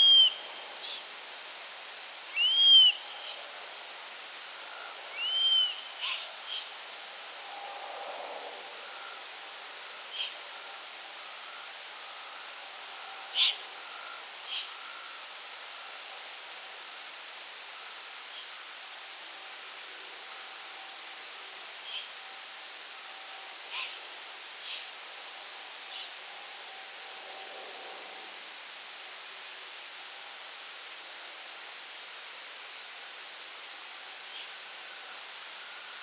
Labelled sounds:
Eurasian Stone-curlew (Burhinus oedicnemus)